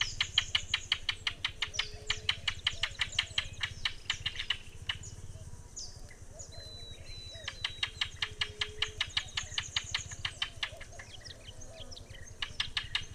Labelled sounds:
Cactus Wren (Campylorhynchus brunneicapillus)
- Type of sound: call
- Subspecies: brunneicapillus
- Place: El Fuerte, Sinaloa, Mexico
- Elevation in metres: 130
- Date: 2019-07-13 09:00